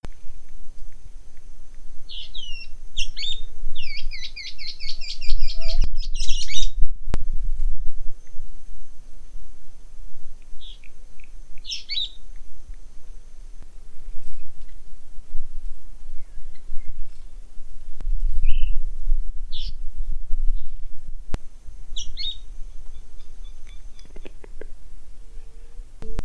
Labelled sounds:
Sooty-fronted Spinetail (Synallaxis frontalis)
- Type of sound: song
- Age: adult
- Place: Santa Rita do Novo Destino, Goiás, Chácara Jayrson, Brazil
- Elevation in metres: 500
- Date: 2021-01-04 9:02